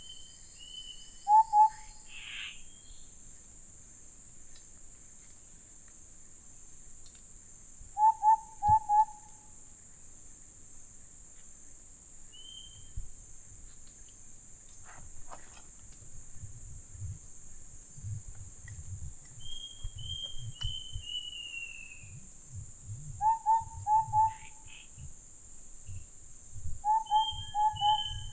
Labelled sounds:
Fluffy-backed Tit-Babbler (Macronus ptilosus)
- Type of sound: call
- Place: Paya Maga, Sarawak, Borneo, Malaysia
- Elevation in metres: 750
- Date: 2019-06-25 08:00